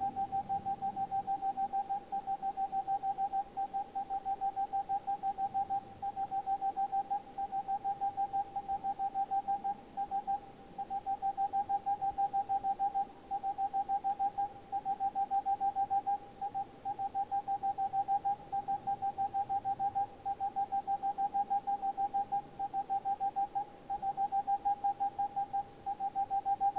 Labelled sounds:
Boreal Owl (Aegolius funereus)